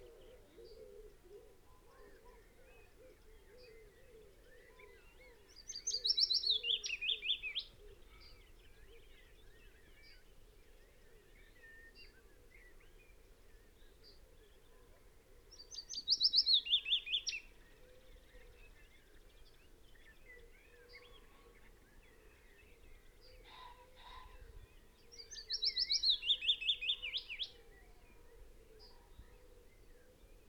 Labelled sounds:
Willow Warbler (Phylloscopus trochilus)
- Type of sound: song